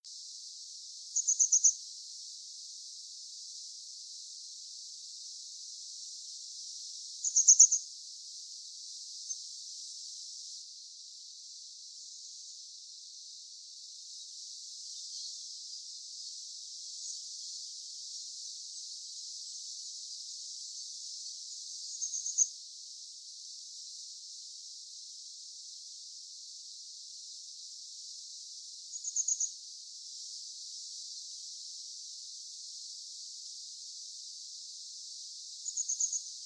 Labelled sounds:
Grey Wagtail (Motacilla cinerea)
- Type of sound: song
- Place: Frihetsli, Målselv, Troms, Norway
- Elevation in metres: 220
- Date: 2017-06-17 12:00
- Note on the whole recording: Strong sound from river is filtered